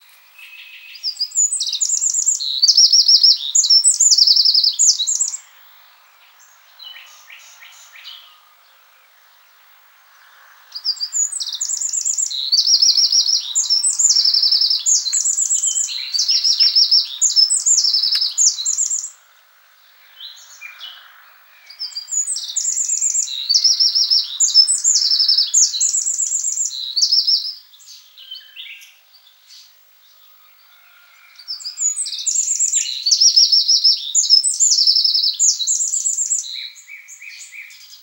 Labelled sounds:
Eurasian Wren (Troglodytes troglodytes)
- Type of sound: song
- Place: Tarifa, Spain
- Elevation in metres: 30
- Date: 2015-03-30 07:00